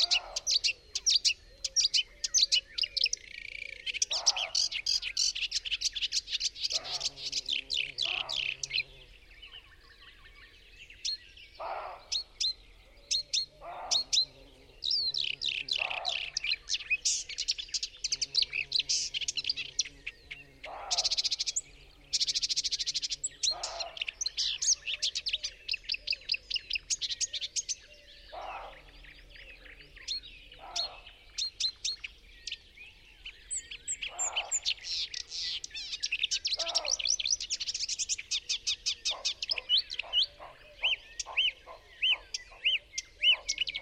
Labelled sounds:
Marsh Warbler (Acrocephalus palustris)
- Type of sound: song